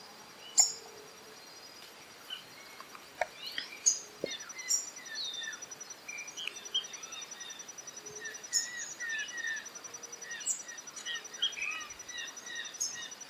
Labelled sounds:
Buff-throated Saltator (Saltator maximus)
- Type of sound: call
- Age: adult
- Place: Itauçu, Fazenda Serrinha-Goiás, Brazil
- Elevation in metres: 850
- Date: 2022-07-07 9:45